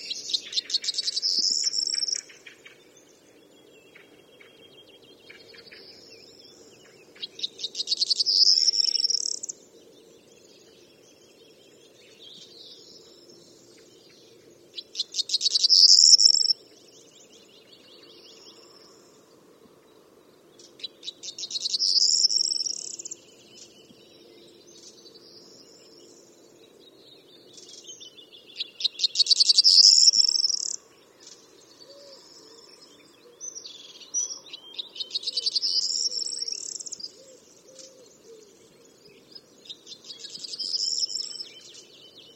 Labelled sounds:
Corn Bunting (Emberiza calandra)
- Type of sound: song